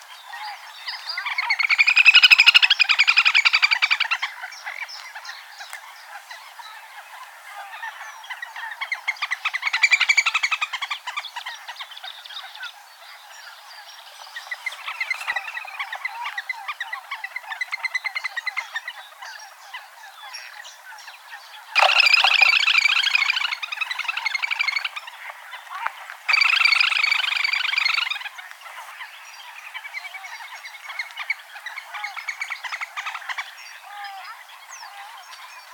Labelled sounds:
Little Grebe (Tachybaptus ruficollis)
- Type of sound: call, song
- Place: Vauvert, Gard, Occitanie, France
- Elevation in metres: 0
- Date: 2017-03-05 07:00